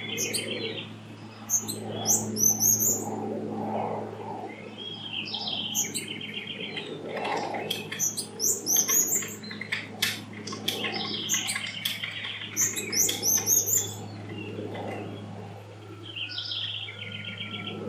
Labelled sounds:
Crowned Slaty Flycatcher (Griseotyrannus aurantioatrocristatus)
- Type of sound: song